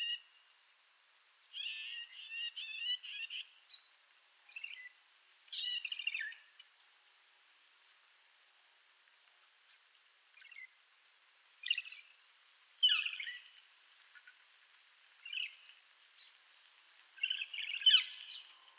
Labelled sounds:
Loggerhead Shrike (Lanius ludovicianus)